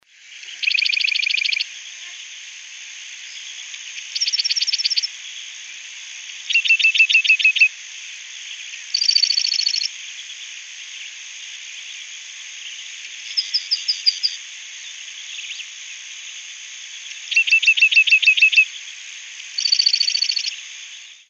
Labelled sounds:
Grass Wren (Cistothorus platensis)
- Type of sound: song
- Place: Santa Ines, San Rafael, Itapua, Paraguay
- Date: 2001-11-22